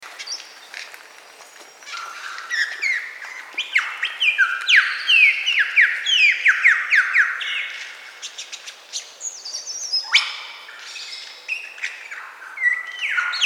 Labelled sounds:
Superb Lyrebird (Menura novaehollandiae)
- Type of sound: song
- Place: Sherbrooke Forest, Belgrave, Victoria, Australia
- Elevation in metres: 380
- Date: 2015-10-12 10:43